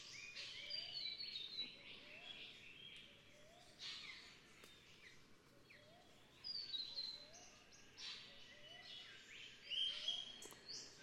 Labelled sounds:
Scarlet Myzomela (Myzomela sanguinolenta)
- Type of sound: song
- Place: Lake Eacham, Tablelands Regional, Queensland, Australia
- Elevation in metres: 800
- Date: 2000-11-05 07:45
- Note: simple, brief high-pitched songs twice at 1 sec and 6-7 sec